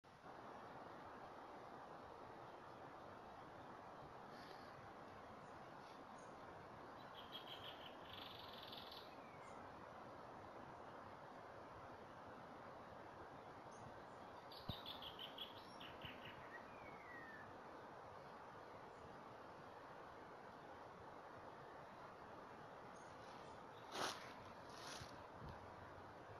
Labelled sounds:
Black-winged Saltator (Saltator atripennis)
- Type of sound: song
- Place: Salento, Quindio, Colombia
- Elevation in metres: 1800
- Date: 2018-12-23 08:30